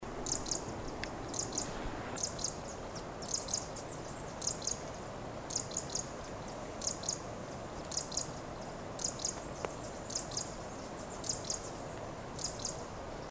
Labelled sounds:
Lesser Violetear (Colibri cyanotus)
- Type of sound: song
- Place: Planada de las Diglossas, Colombia
- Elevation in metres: 2000
- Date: 2021-01-07 11:30